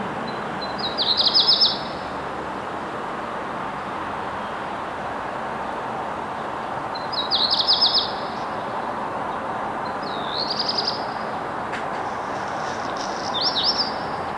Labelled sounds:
Black Redstart (Phoenicurus ochruros)
- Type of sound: song